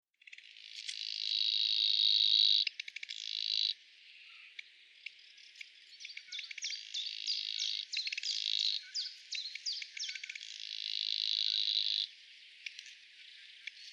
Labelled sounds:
Savi's Warbler (Locustella luscinioides)
- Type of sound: song
- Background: (Achtergrond: Tjiftjaf)
- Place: Zouweboezem, Zuid-Holland, Netherlands
- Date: 2007-04-15 14:00